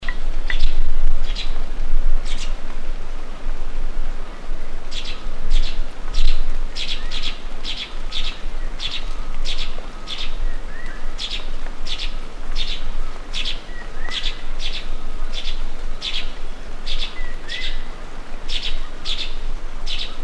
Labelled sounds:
Sultan Tit (Melanochlora sultanea)
- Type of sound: call
- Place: Eaglenest Wildlife Sanctuary, Arunachal Pradesh, India
- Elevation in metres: 1700
- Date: 2011-04-21 10:00